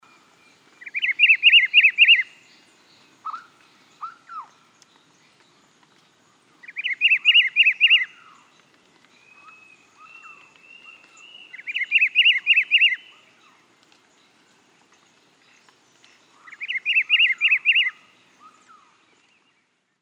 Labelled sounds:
Rufous-browed Peppershrike (Cyclarhis gujanensis)
- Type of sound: song
- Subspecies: ochrocephala
- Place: Serra do Mar State Park. Santa Virgínia, Brazil
- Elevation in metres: 900
- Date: 2001-08-27 07:40
- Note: Rio Ipiranga trail. Montane forest